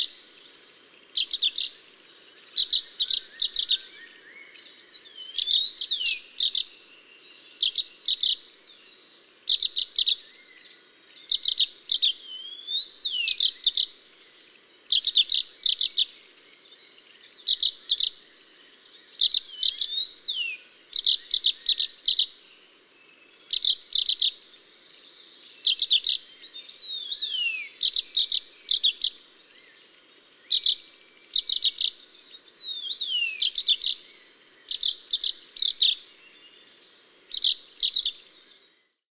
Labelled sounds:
Black-capped White-eye (Zosterops atricapilla)
- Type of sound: song